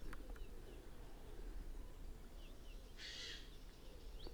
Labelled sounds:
Eurasian Jay (Garrulus glandarius)
- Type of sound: call
- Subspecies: glandarius
- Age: adult
- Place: Ryedale District (near West Lutton), North Yorkshire, England, United Kingdom
- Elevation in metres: 100
- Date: 2022-04-18 08:17
- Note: Jay call ... not edited ... background noise